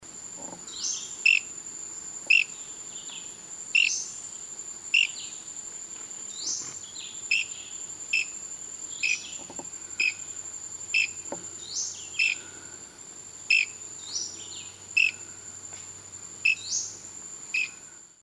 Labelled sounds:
Eared Pygmy Tyrant (Myiornis auricularis)
- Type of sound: Song
- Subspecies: cinereicollis
- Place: RPPN Estação Veracel, Porto Seguro, Bahia, Brazil
- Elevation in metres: 80
- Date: 2001-11-06 06:57